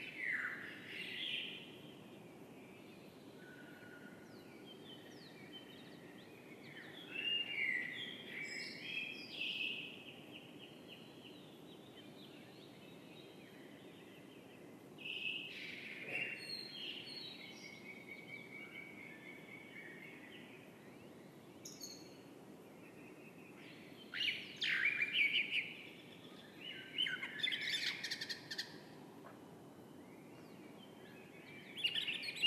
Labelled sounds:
Chinese Blackbird (Turdus mandarinus)